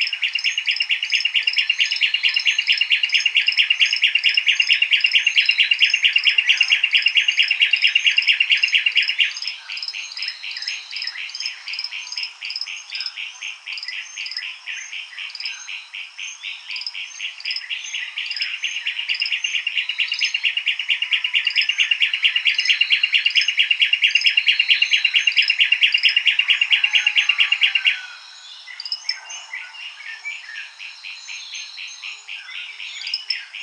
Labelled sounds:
Bangwa Forest Warbler (Bradypterus bangwaensis)
- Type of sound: song